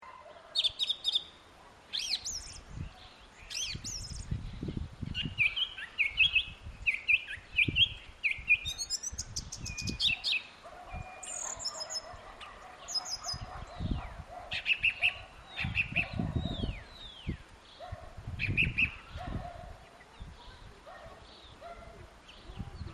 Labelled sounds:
Song Thrush (Turdus philomelos)
- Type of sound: song
- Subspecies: philomelos
- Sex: male
- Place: Toky, Pidvolochys'kyi district, Ternopil's'ka oblast, Ukraine
- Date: 2017-03-28 18:31
- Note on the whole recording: How many times I have not heard this singing, but, until now, I admire it!